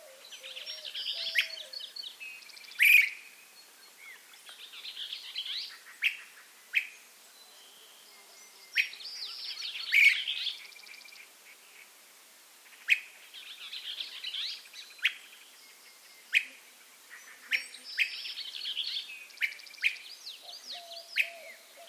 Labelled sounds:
Brown-crested Flycatcher (Myiarchus tyrannulus)
- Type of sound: call
- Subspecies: magister
- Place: Bill Williams River NWR, Arizona, United States
- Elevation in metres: 140
- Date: 2013-05-16
- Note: "whit"s and burry calls given